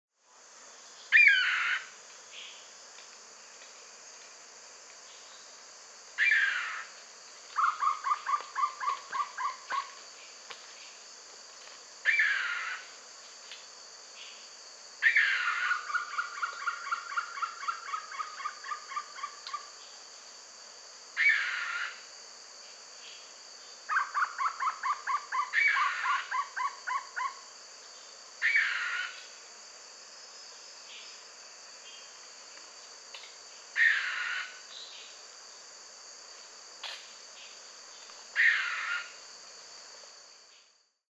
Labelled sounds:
Sri Lanka Frogmouth (Batrachostomus moniliger)
- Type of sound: call
- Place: Kitulgala Kelani Forest reserve, Sri Lanka
- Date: 2016-03-20 19:00
- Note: Male and female